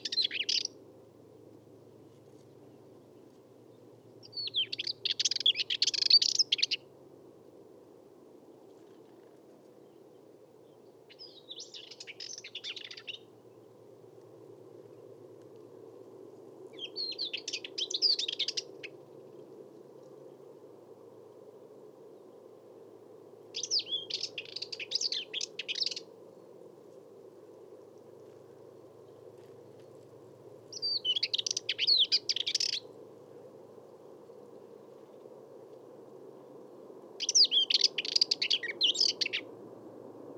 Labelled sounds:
Menetries's Warbler (Curruca mystacea)
- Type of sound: song